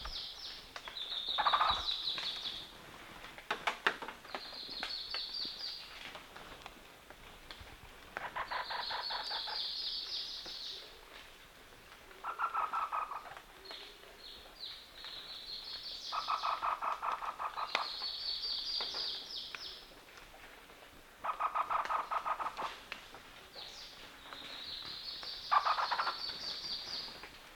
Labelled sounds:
Black-tailed Trogon (Trogon melanurus)
- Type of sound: call
- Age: adult
- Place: Ass. San Luis, San Ignacio, José Miguel de Velasco, Santa Cruz Department, Bolivia
- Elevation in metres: 220
- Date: 2021-05-08 07:28
- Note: Terra firme, road side